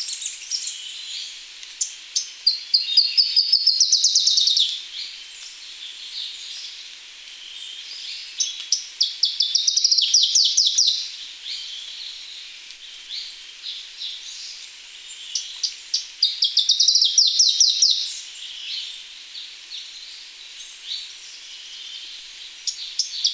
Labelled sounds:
Black-crested Warbler (Myiothlypis nigrocristata)
- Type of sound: song